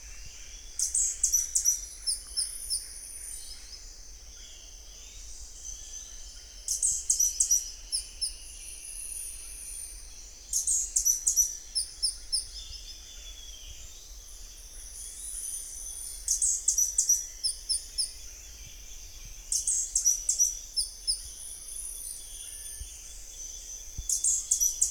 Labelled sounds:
Golden-tailed Sapphire (Chrysuronia oenone)
- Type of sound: song
- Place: Amazonia Lodge, Alto Madre de Dios, Peru
- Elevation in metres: 480
- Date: 2012-10-23 05:28
- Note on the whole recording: A male perched in a branch in the forest understory